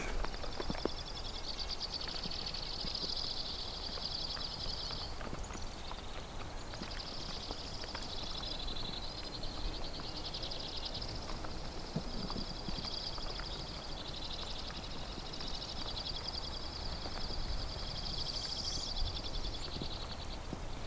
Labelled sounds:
Two-barred Crossbill (Loxia leucoptera)
- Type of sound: song
- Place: Opeongo Road, Algonquin Provincial Park, Nipissing District, Ontario, Canada
- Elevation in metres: 400
- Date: 2018-03-08 10:00